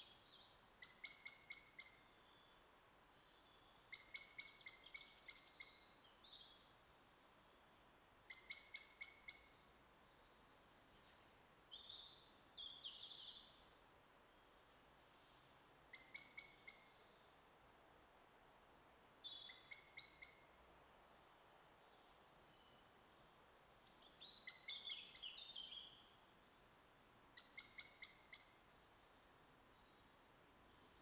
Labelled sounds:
Common Blackbird (Turdus merula)
- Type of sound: call